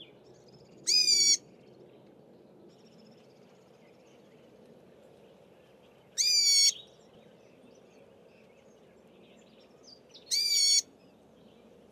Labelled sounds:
Lazy Cisticola (Cisticola aberrans)
- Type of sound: call
- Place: Makana Local Municipality (near Grahamstown), Western District, Eastern Cape, South Africa
- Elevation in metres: 440
- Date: 2021-05-15 09:00